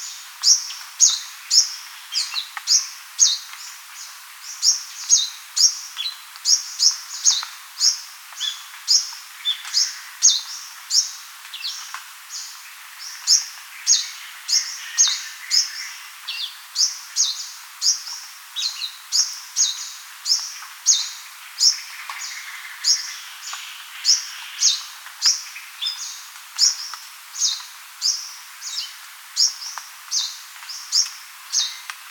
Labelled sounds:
White-tailed Crested Flycatcher (Elminia albonotata)
- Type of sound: call